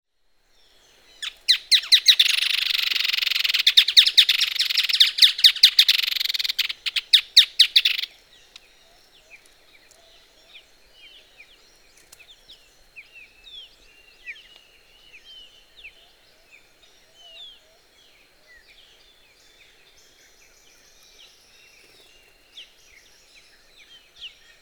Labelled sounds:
Striated Softtail (Thripophaga macroura)
- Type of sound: call, song
- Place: Mata do Charme, Boa Nova-BA, Bahia, Brazil
- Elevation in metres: 800
- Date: 2020-07-14 07:30